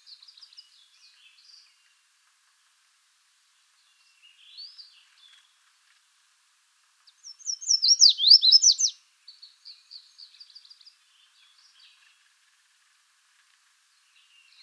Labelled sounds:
Red-faced Warbler (Cardellina rubrifrons)
- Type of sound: song